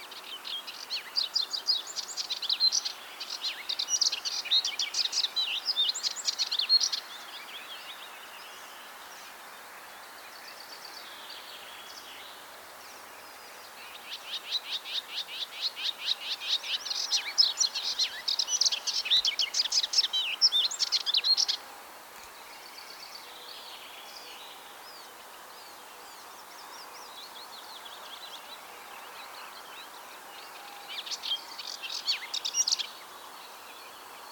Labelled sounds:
Melodious Warbler (Hippolais polyglotta)
- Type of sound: song